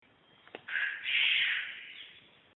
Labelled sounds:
Bulwer's Pheasant (Lophura bulweri)
- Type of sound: call
- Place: Agathis Camp, Maliau Basin, Sabah, Borneo, Malaysia
- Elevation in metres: 550
- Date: 2007-08-12 10:00